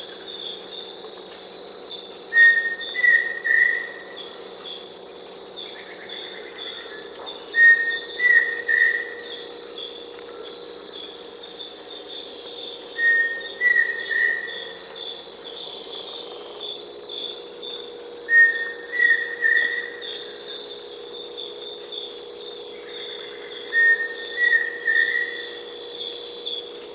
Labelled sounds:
Pheasant Cuckoo (Dromococcyx phasianellus)
- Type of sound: song